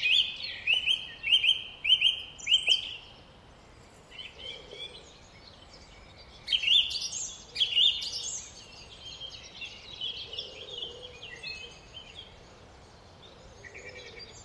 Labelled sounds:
Song Thrush (Turdus philomelos)
- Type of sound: song